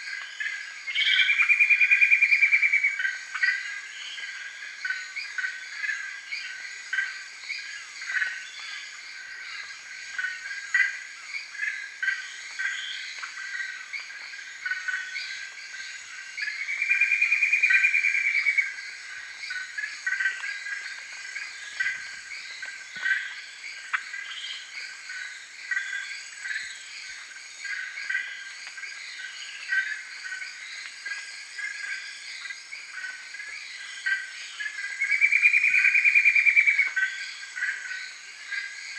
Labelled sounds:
Tapajos Fire-eye (Pyriglena similis)
- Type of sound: song